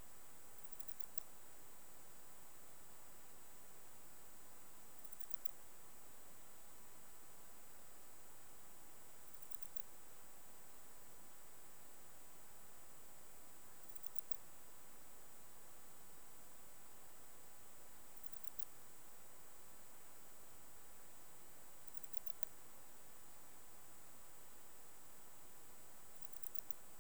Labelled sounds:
Paros Bright Bush-cricket (Poecilimon paros)
- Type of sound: calling song